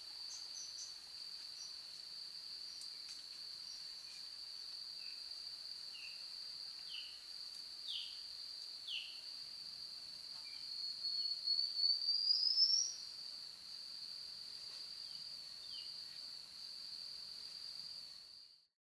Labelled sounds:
Prairie Warbler (Setophaga discolor)
- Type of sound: song